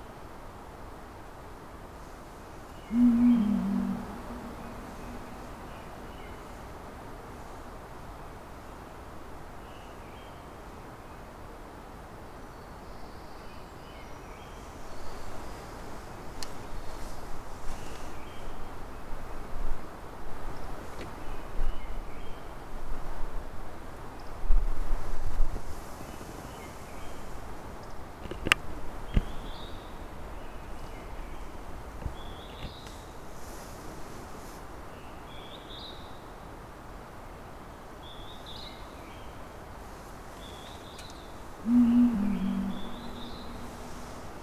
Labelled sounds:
Blakiston's Fish Owl (Bubo blakistoni)
- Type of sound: song